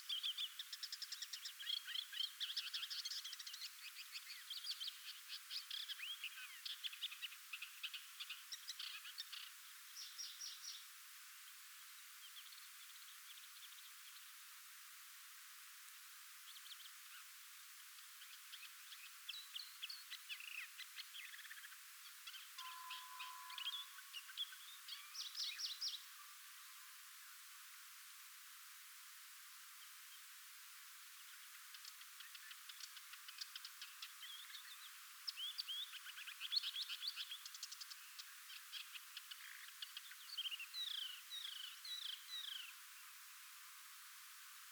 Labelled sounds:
Dusky Warbler (Phylloscopus fuscatus)
- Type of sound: song